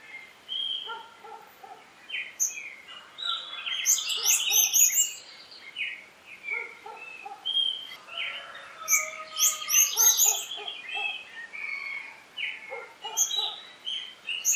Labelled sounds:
Crowned Slaty Flycatcher (Griseotyrannus aurantioatrocristatus)
- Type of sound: song